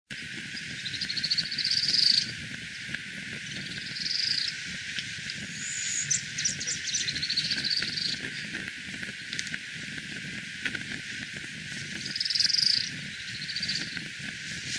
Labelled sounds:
Puna Canastero (Asthenes sclateri)
- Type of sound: song
- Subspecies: lilloi
- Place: El Infiernillo, Tafí del Valle, Tucumán, Argentina
- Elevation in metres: 3000
- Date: 2005-03-26